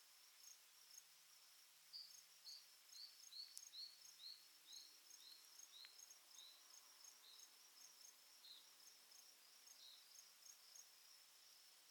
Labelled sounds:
Canyon Wren (Catherpes mexicanus)
- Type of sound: call
- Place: Lory State Park Soldier Canyon Cove, Larimer County, Colorado, United States
- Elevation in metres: 1700
- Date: 2017-06-14 14:30
- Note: Recording high-pass filtered. Red sandstone cliff nearby. Cascading series of call notes